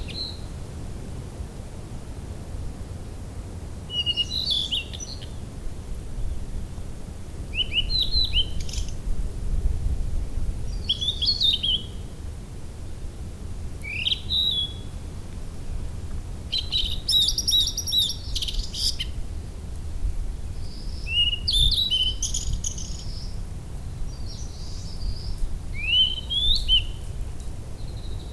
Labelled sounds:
Blue-and-white Flycatcher (Cyanoptila cyanomelana)
- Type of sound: song